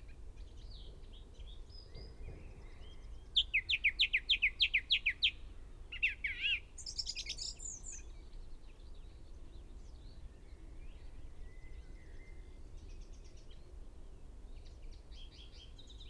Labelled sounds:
Song Thrush (Turdus philomelos)
- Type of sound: song